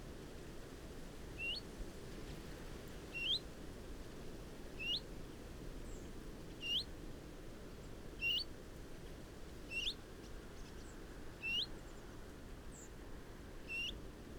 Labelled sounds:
Willow Warbler (Phylloscopus trochilus)
- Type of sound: call